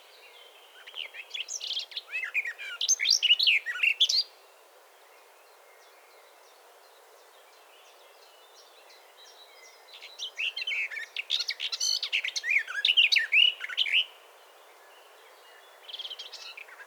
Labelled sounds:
Garden Warbler (Sylvia borin)
- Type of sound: song